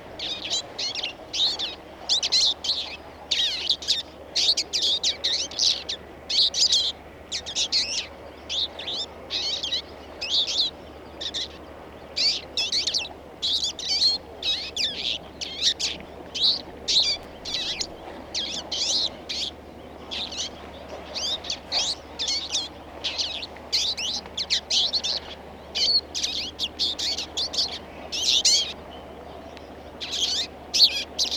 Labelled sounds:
Twite (Linaria flavirostris)
- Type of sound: song